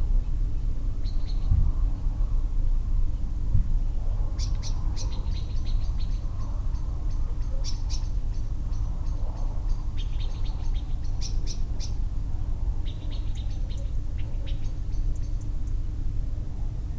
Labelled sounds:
Common Blackbird (Turdus merula)